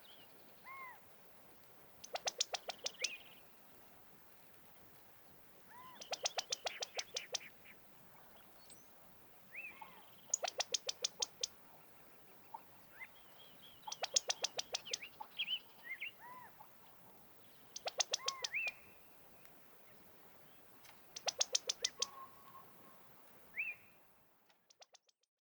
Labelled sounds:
California Quail (Callipepla californica)